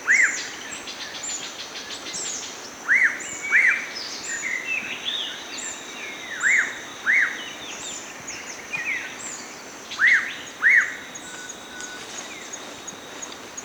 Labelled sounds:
Hooded Pitta (Pitta sordida)
- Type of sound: song